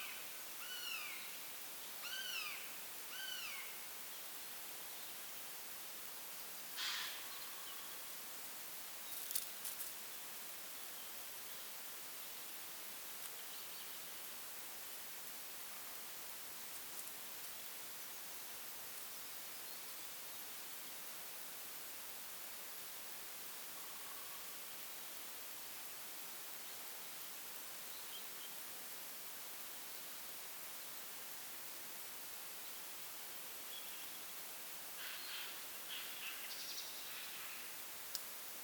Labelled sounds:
Eurasian Jay (Garrulus glandarius)